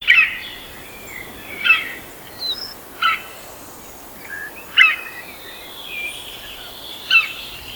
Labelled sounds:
European Green Woodpecker (Picus viridis)
- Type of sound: call
- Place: Akseki NP, Antalya Province, Turkey
- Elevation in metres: 700
- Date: 2015-06-03 07:00